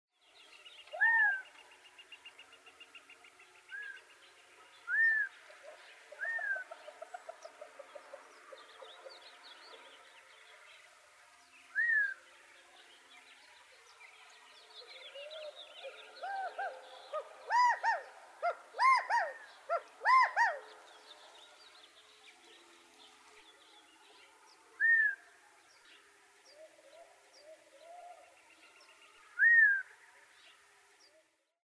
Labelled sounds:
Gambel's Quail (Callipepla gambelii)
- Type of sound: call, song
- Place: Avra Valley, near Saguaro National Park, Tucson, Arizona, United States
- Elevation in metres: 700
- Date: 2013-03-10 12:23